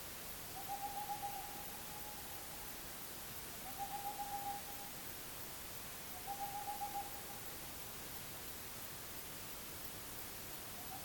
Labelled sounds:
Boreal Owl (Aegolius funereus)